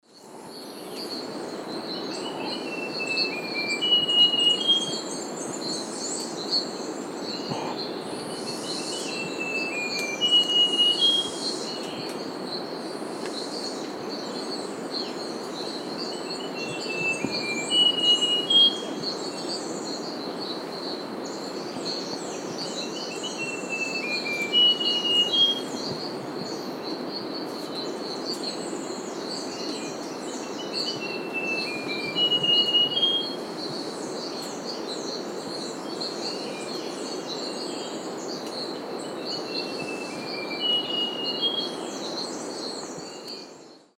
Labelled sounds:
Russet-crowned Warbler (Myiothlypis coronata)
- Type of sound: song
- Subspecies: orientalis
- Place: Parque Nacional Podocarpus, San Francisco, Zamora Chinchipe, Ecuador
- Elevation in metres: 2200
- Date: 2014-12-16 06:15